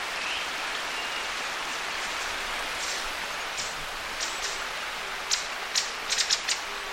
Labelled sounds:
Chestnut Thrush (Turdus rubrocanus)
- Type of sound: call
- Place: Beishan National Forest Park, Haidong, Qinghai, China
- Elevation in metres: 3200
- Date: 2014-07-01 07:00
- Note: Two birds chasing each other